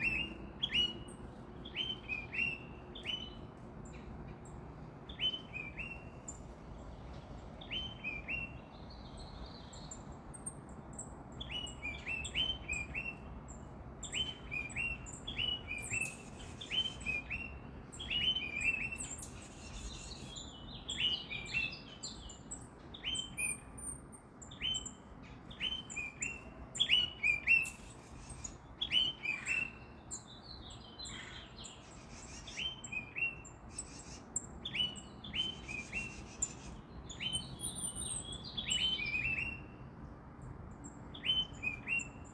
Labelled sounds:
Tufted Titmouse (Baeolophus bicolor)